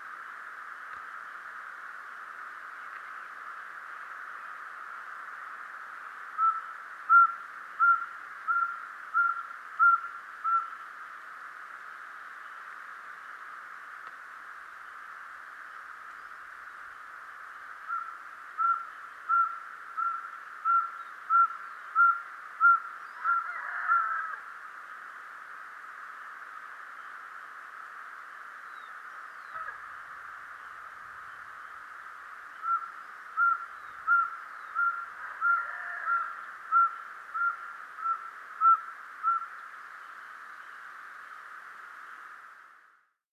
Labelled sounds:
Yungas Pygmy Owl (Glaucidium bolivianum)
- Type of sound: song